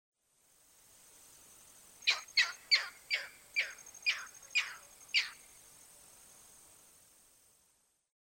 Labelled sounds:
Striated Heron (Butorides striata)
- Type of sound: alarm call
- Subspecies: striata
- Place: Lagunas del Cielo, Serrania de Acambuco, Tartagal, Salta, Argentina
- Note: When the bird rushed off